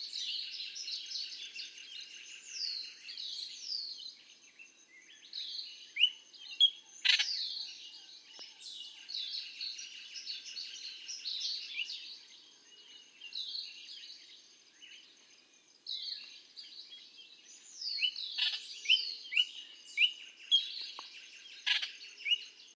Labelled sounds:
Streak-backed Oriole (Icterus pustulatus)
- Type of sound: dawn song